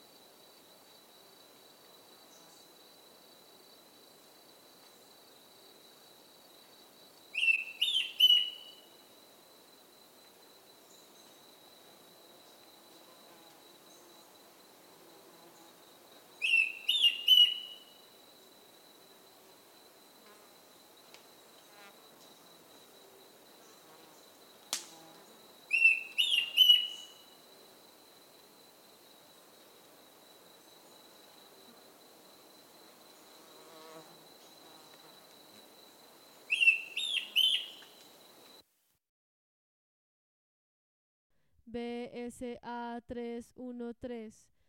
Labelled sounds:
Cundinamarca Antpitta (Grallaria kaestneri)
- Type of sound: song